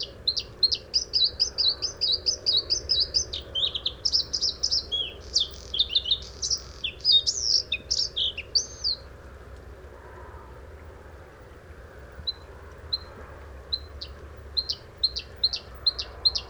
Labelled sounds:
Bluethroat (Luscinia svecica)
- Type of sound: song